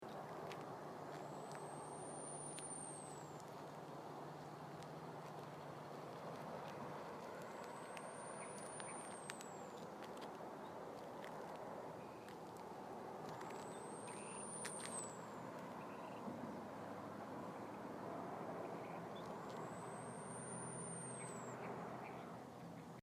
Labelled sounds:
Costa's Hummingbird (Calypte costae)
- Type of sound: flight call, song
- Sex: male
- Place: Parker, La Paz County, Arizona, United States
- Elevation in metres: 140
- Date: 2016-05-07 14:00
- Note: This was an adult male displaying, apparently for me as it was ascending and then diving right past me